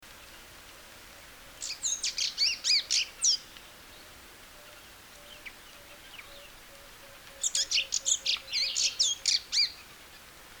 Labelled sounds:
Pale Flycatcher (Melaenornis pallidus)
- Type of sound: song
- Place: Lavushi Manda NP, Muchinga Province, Zambia
- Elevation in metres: 1300
- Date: 2023-09-02